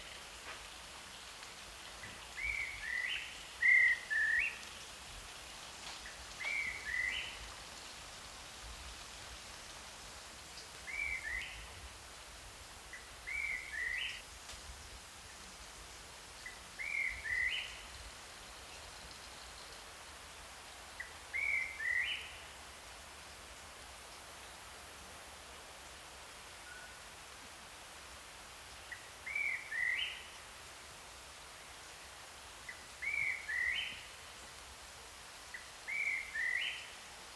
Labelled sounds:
Dusky Nightjar (Antrostomus saturatus)
- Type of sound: song